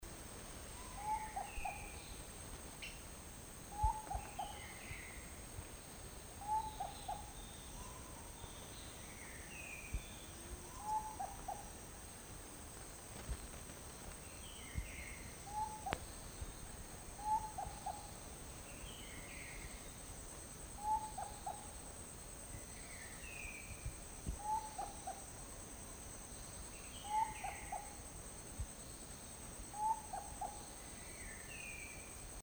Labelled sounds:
Dusky Pigeon (Patagioenas goodsoni)
- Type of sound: song
- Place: 30km SE San Lorenzo, Esmeraldas, Ecuador
- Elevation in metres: 120
- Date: 1997-07-26 16:30
- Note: Response to whistled imitation. About 15-20m up at edge of secondary forest by road edge